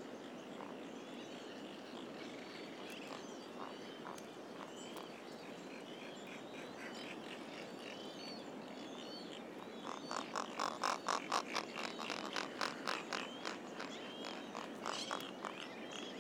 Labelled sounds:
Brown Noddy (Anous stolidus)
- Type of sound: call